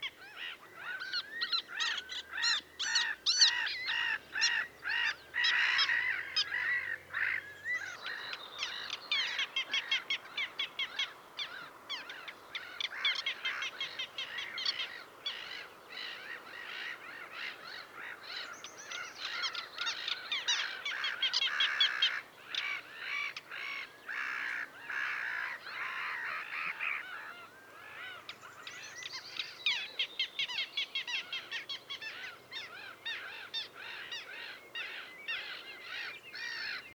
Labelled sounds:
Little Gull (Hydrocoloeus minutus)
- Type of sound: call